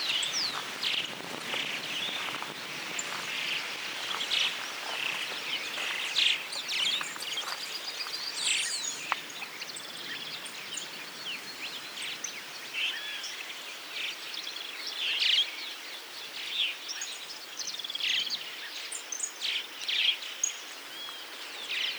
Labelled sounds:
Southern Martin (Progne elegans)
- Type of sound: call